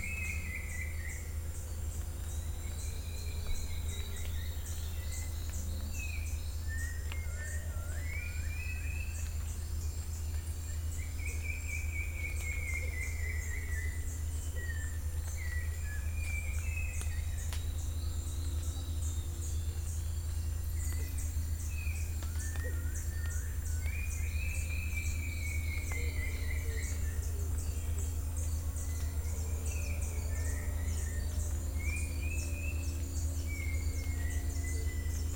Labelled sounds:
Yellow-backed Oriole (Icterus chrysater)
- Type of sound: song